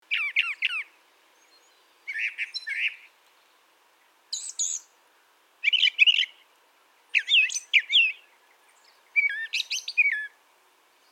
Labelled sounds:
Brown Thrasher (Toxostoma rufum)
- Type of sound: song
- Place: Richardson Nature Center, Hennepin, Minnesota, United States
- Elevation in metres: 260
- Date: 2013-06-02 07:00